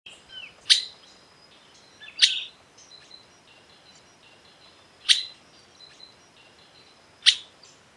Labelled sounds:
Streaked Flycatcher (Myiodynastes maculatus)
- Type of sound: call
- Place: Reserva do Setor Sítio de Recreio Caraíbas-Goiânia, Goiás, Brazil
- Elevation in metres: 750
- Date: 2018-11-11 15:46